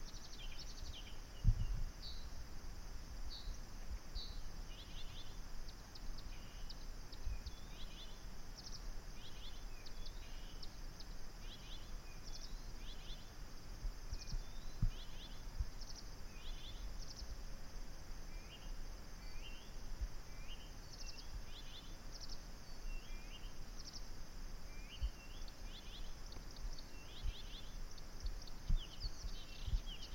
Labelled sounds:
Blyth's Reed Warbler (Acrocephalus dumetorum)
- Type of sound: song